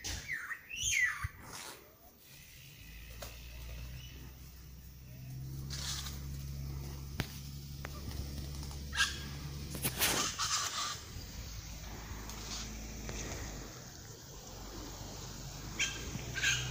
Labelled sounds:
Satin Bowerbird (Ptilonorhynchus violaceus)